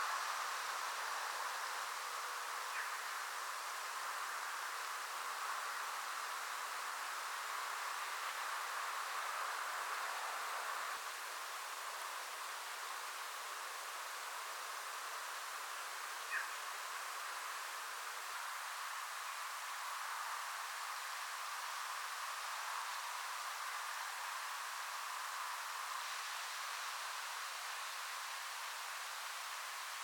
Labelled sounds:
Western Jackdaw (Coloeus monedula)
- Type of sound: flight call
- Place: Maarn, Utrechtse Heuvelrug, Utrecht, Netherlands
- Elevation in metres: 10
- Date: 2018-10-28 05:00